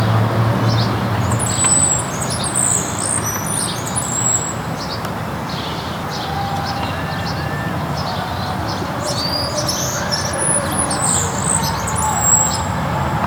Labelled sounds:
Bronzed Cowbird (Molothrus aeneus)
- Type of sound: call
- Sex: male
- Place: Universidad Michoacana university campus, Morelia, Mexico
- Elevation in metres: 1900
- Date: 2012-07-13 13:00
- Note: Noise filtered. Urban park. Removed 22 seconds between calls